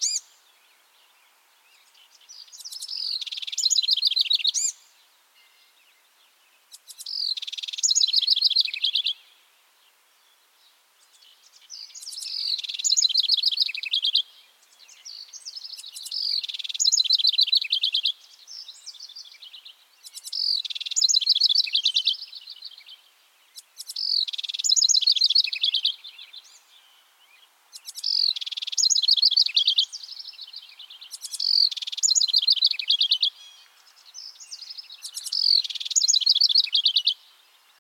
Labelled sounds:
House Wren (Troglodytes aedon)
- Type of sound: song